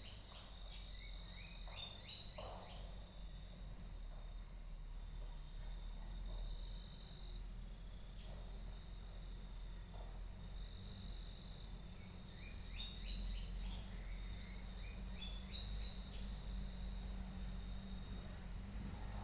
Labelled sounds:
Grey-throated Leaftosser (Sclerurus albigularis)
- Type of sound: song